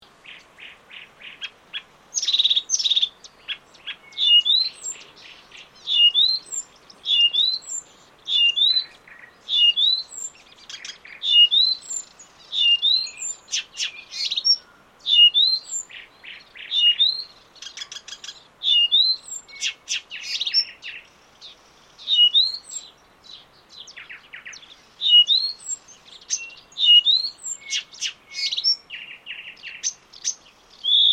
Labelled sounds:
Blyth's Reed Warbler (Acrocephalus dumetorum)
- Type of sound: song
- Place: Ottenby, Öland, Sweden
- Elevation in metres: 10
- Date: 2016-05-28 00:00
- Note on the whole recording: SNR 54dB(ISO/ITU)